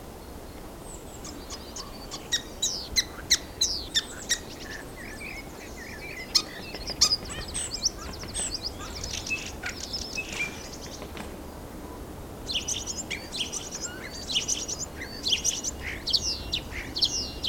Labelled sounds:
Common Starling (Sturnus vulgaris)